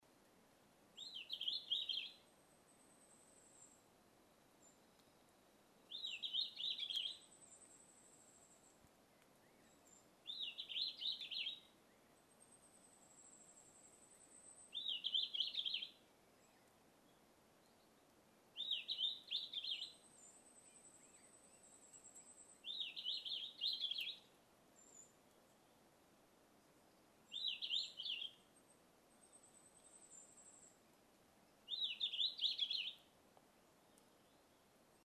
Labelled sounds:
White-browed Bush Robin (Tarsiger indicus)
- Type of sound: song
- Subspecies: formosanus
- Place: Yushan National Park, Taiwan
- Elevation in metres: 3000
- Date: 2011-05-19 08:35